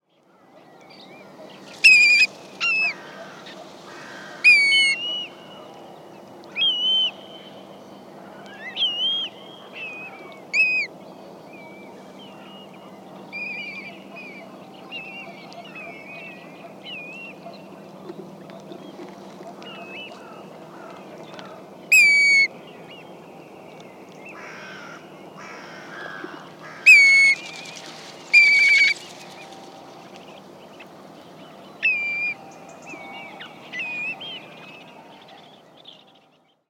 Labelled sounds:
Grey Plover (Pluvialis squatarola)
- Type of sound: alarm call, call
- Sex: female, male
- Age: adult
- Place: Praia de Mañóns, Boiro, Galicia, Spain
- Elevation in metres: 0
- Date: 2023-12-02 11:00
- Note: SNR 44 dB (ISO/ITU)